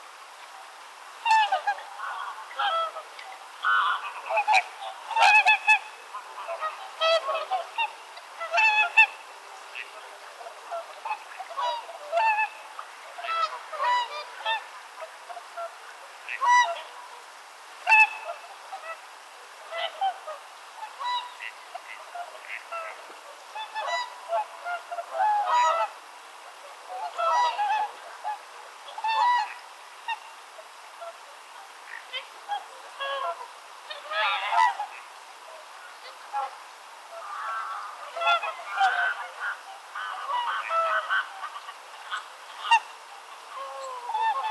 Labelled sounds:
Whooper Swan (Cygnus cygnus)